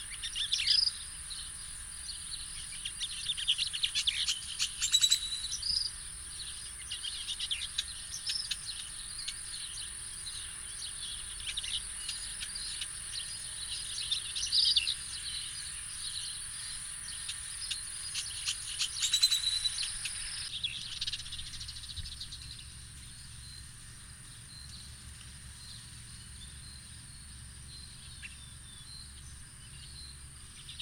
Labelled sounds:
Bell's Vireo (Vireo bellii)
- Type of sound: song
- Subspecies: arizonae
- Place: Privanzas Los Mochis Ahome, Sinaloa, Mexico
- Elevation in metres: 10
- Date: 2019-07-08 07:30